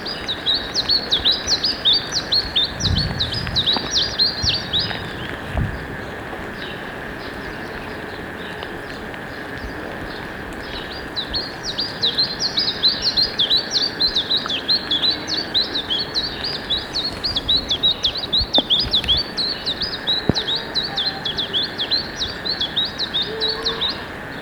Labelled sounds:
Common Chiffchaff (Phylloscopus collybita)